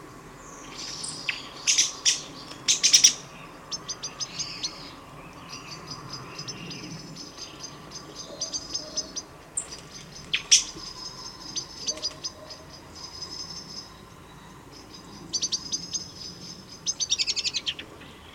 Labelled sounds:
Common Blackbird (Turdus merula)
- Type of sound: alarm call
- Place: Genêts, Manche, Normandie, France
- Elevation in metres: 0
- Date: 2022-01-12 18:00